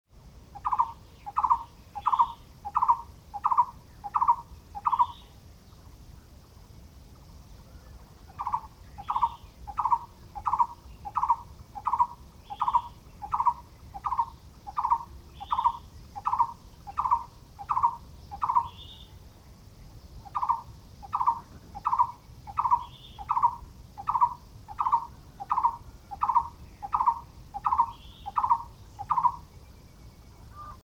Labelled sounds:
Blue-throated Barbet (Psilopogon asiaticus)
- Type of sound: call, song
- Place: Shanti Stupa, Pokhara, Nepal
- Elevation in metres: 1200
- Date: 2017-04-10 06:12